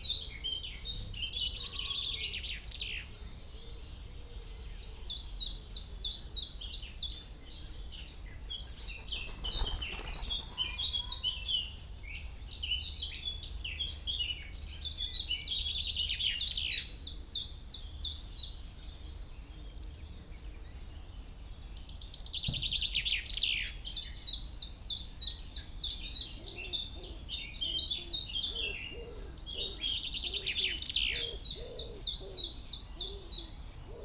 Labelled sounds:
Common Chiffchaff (Phylloscopus collybita)
- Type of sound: song